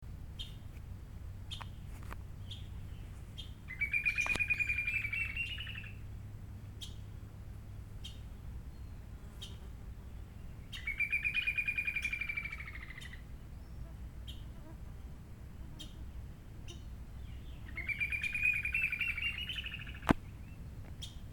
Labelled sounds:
Dusky Antbird (Cercomacroides tyrannina)
- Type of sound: alarm call, song
- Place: AutanaAtures, Amazonas, Venezuela
- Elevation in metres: 90
- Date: 2017-08-04 08:00